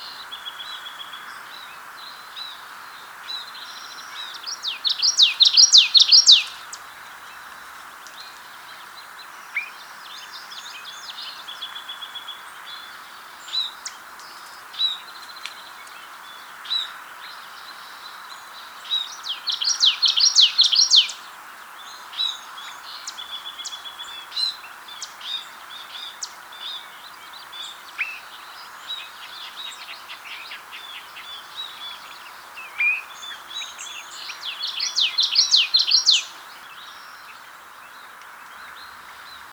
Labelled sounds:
Common Yellowthroat (Geothlypis trichas)
- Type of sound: song